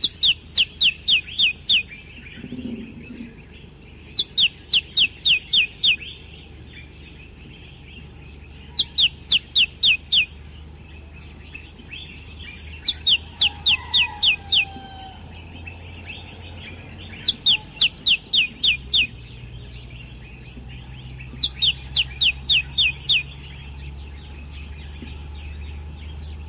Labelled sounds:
Splendid Sunbird (Cinnyris coccinigastrus)
- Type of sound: song